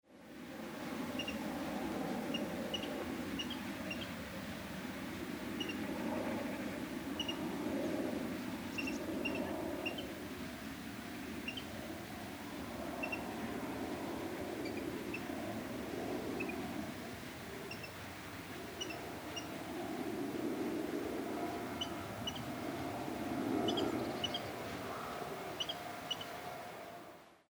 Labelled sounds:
Water Rail (Rallus aquaticus)
- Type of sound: call
- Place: Kalvebod Fallen, Capital Region of Denmark, Denmark
- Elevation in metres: 0
- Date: 2014-11-07 09:00